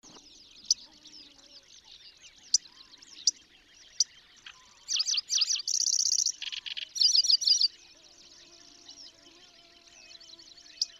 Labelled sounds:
Pallas's Grasshopper Warbler (Helopsaltes certhiola)
- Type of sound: call, song
- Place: Ulz Gol, Deree Nuur, Mongolia
- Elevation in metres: 650
- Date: 2015-06-20 06:00